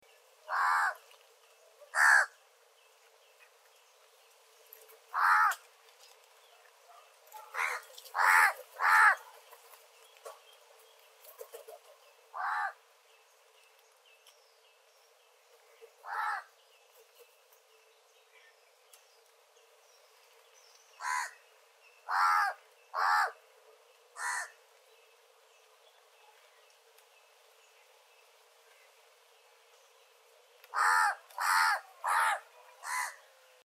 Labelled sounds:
House Crow (Corvus splendens)
- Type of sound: call, song
- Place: Aldona, North Goa, Goa, India
- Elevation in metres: 0
- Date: 2012-05-17 17:16